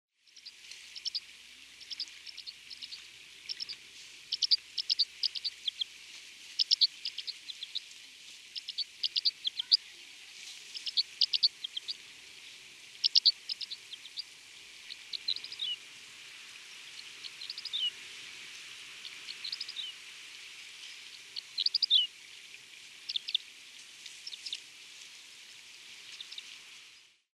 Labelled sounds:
Blanford's Lark (Calandrella blanfordi)
- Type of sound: call, song
- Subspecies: erlangeri
- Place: Gefersa reservoir, Addis Ababa, Ethiopia
- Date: 2015-11-29 16:00